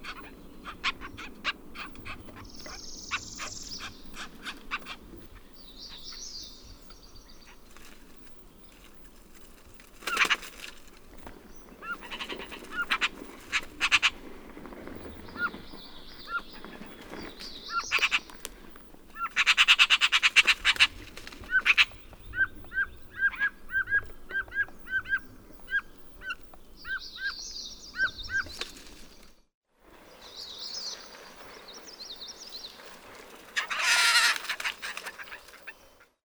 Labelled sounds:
Canada Jay (Perisoreus canadensis)
- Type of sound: call